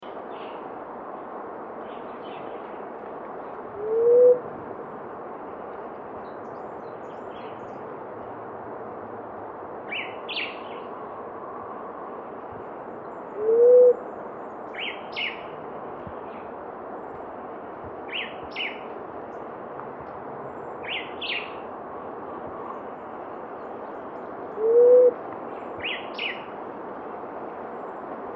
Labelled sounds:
Blue-headed Quail-Dove (Starnoenas cyanocephala)
- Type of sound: song
- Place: Soplillar, Matanzas, Cuba
- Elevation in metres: 10
- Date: 2015-04-13